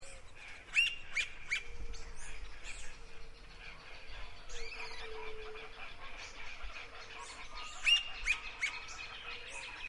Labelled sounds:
Pale-crested Woodpecker (Celeus lugubris)
- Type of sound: song
- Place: Pantanal Wildlife Center, MT, Brazil
- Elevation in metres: 110
- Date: 2011-09-03 06:35
- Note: Two strophes of typical, natural song. Habitat is tropical deciduous woodland